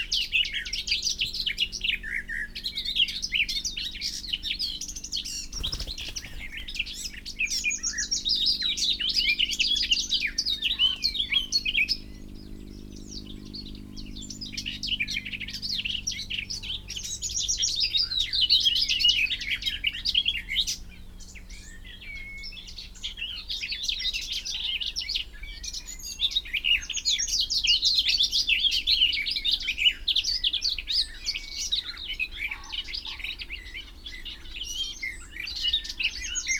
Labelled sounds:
Garden Warbler (Sylvia borin)
- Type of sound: song